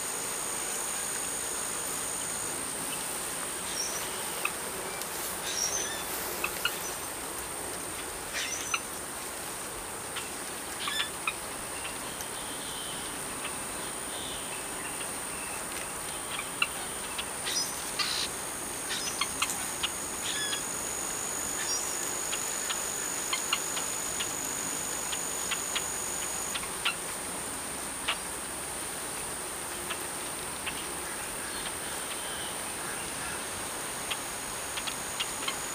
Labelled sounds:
Sora (Porzana carolina)
- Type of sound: call